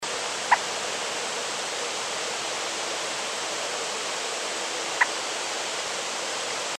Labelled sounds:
Salinas Monjita (Neoxolmis salinarum)
- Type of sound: call
- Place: 10km southwest of San Jose de las Salinas, Cordoba, Argentina
- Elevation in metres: 180
- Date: 2006-12-18 08:36